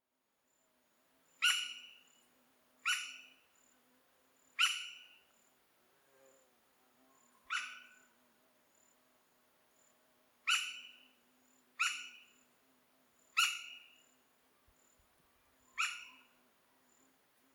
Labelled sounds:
Greater Yellownape (Chrysophlegma flavinucha)
- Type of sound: call, drumming
- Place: Nam Pien Yorla Pa, Phou Khao Khouay NP, Vientiane Prefecture, Laos
- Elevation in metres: 460
- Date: 2024-02-18 06:00
- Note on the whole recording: Presumed pair calling vigourously, briefly drumming (1:46), just after onset of dawn; seen in flight only but sound recording corresponds